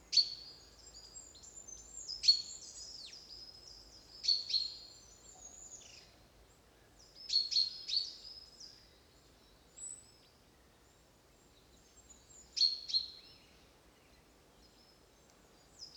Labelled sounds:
Common Chaffinch (Fringilla coelebs)
- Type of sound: call